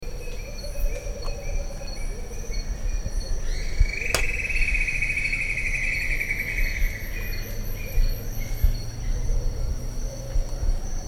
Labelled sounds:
Cinnamon-throated Woodcreeper (Dendrexetastes rufigula)
- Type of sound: dawn song
- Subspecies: moniliger
- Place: Alta Floresta, MT, Brazil
- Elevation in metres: 290
- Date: 2006-06-01 05:40
- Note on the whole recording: not seen